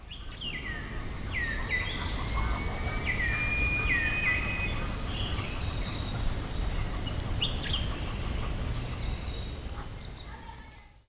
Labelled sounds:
African Harrier-Hawk (Polyboroides typus)
- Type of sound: call
- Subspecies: typus
- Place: Botanical Gardens Entebbe, Wakisso District, Uganda
- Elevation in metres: 1100
- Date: 2013-06-09 08:30
- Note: I assume it was this species, an adult of which was seen flying into a tree shortly before this recording was made